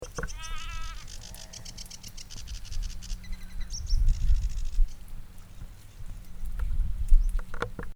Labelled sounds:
Sedge Warbler (Acrocephalus schoenobaenus)
- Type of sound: song
- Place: Scousburgh, Shetland Islands, Scotland, United Kingdom
- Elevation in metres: 20
- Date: 2019-05-20 11:00